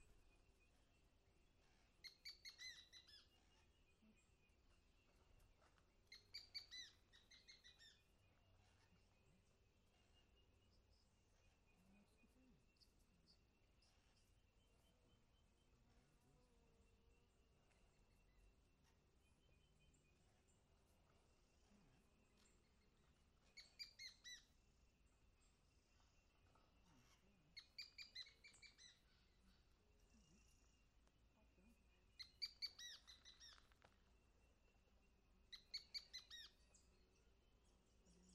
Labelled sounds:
Rusty-headed Spinetail (Synallaxis fuscorufa)
- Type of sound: song